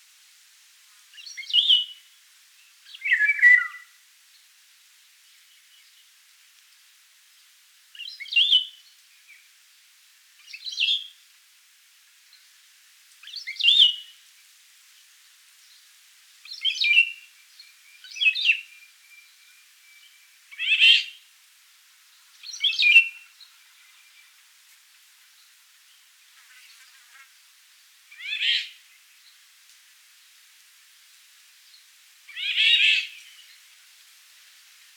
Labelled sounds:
Eurasian Golden Oriole (Oriolus oriolus)